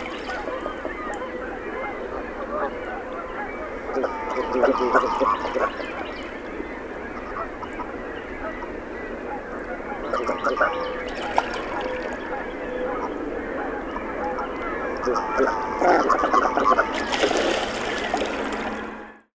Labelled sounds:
Common Merganser (Mergus merganser)
- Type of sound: call